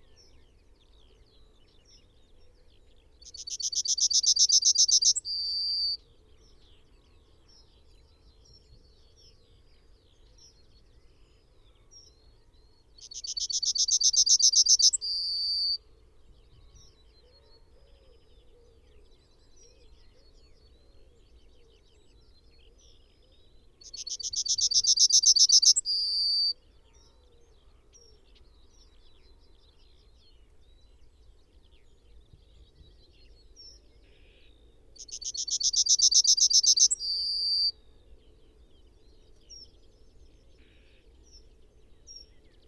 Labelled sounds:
Yellowhammer (Emberiza citrinella)
- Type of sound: song